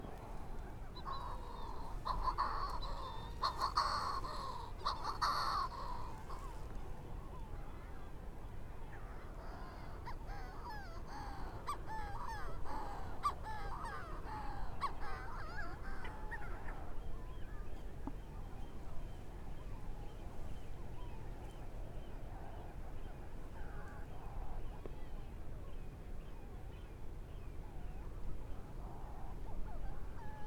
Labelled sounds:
Manx Shearwater (Puffinus puffinus)
- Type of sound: call
- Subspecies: puffinus
- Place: Marloes and St. Brides, Pembrokeshire, Wales, United Kingdom
- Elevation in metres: 30
- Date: 2016-05-20 23:53